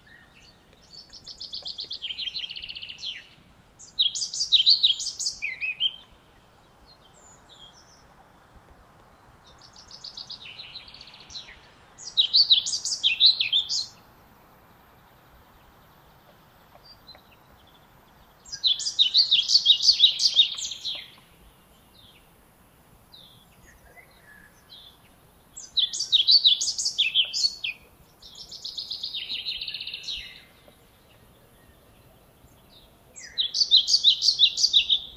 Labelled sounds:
European Pied Flycatcher (Ficedula hypoleuca)
- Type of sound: song